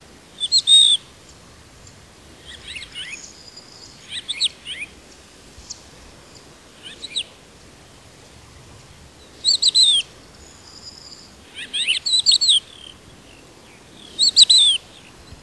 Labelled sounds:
Crested Lark (Galerida cristata)
- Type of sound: flight call
- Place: Diaccia Botrona marsh, Castiglione della Pescaia, Italy
- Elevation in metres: 0
- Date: 2005-04-01 17:30
- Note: It is flying low over the marsh, then lands